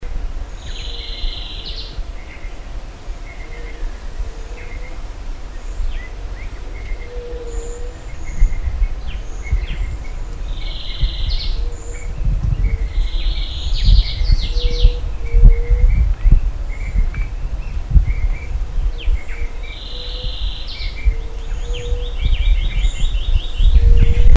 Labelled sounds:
Lesson's Seedeater (Sporophila bouvronides)
- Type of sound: song
- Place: Parque Nacional Natural Macuira, Colombia
- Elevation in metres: 500
- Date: 2005-07-05 08:00